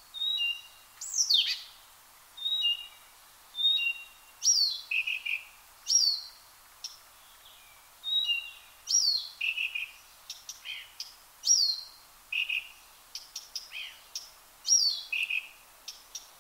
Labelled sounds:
Blyth's Reed Warbler (Acrocephalus dumetorum)